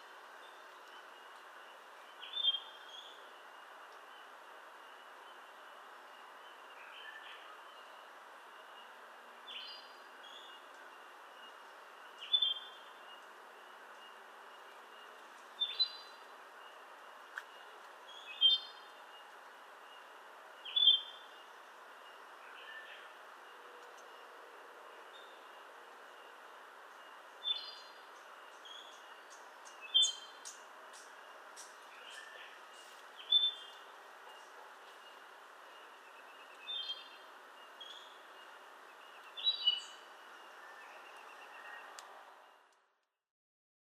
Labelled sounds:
Andean Solitaire (Myadestes ralloides)
- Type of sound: song